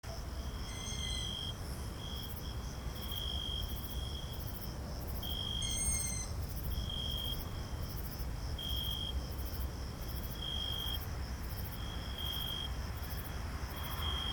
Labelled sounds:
Long-eared Owl (Asio otus)
- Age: juvenile
- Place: Urbino, Provincia di Pesaro e Urbino, Marche, Italy
- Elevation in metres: 440
- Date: 2017-07-26 21:30
- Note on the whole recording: In a little pine park. I see the birds but it's night. Can be a asio otus? The dimensions are right...can be a male and female with juveniles